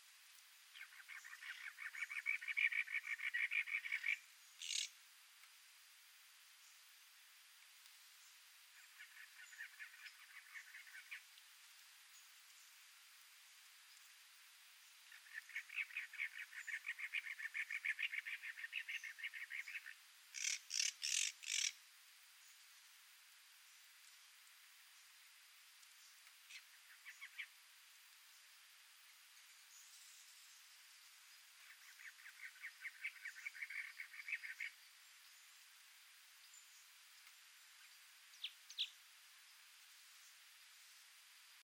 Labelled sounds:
Canyon Towhee (Melozone fusca)
- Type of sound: song